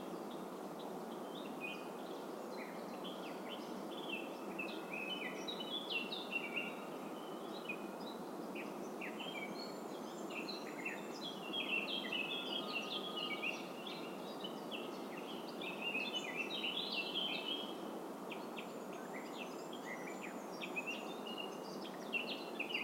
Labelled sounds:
Eurasian Blackcap (Sylvia atricapilla)
- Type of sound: song